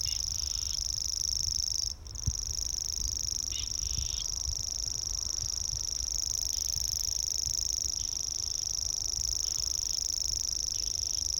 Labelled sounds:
Common Grasshopper Warbler (Locustella naevia)
- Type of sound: song
- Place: Turku (near Sillanpää), Auvaistentie, Ropomäki, Åbo, Southwest Finland, Finland
- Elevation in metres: 30
- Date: 2018-06-02 01:30